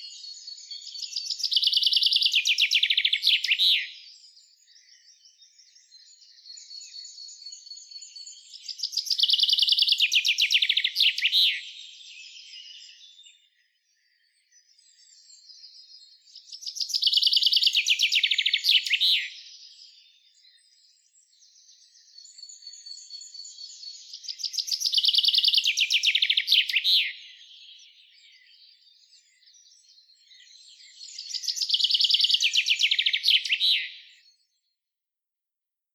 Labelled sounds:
Common Chaffinch (Fringilla coelebs)
- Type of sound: song